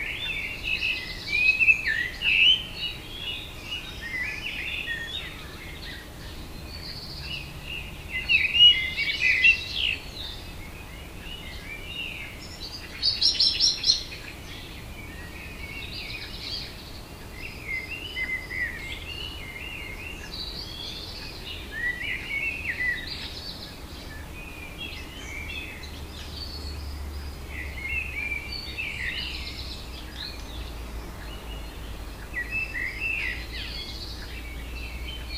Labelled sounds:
Common Blackbird (Turdus merula)
- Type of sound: song